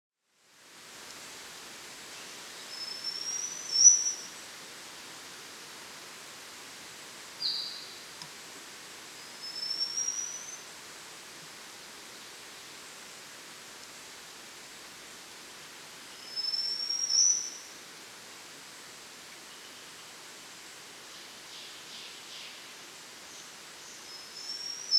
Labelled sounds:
Rufous Scrubbird (Atrichornis rufescens)
- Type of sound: call
- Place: Werrikimbe National Park, Australia
- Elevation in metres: 1100
- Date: 2019-07-25 08:00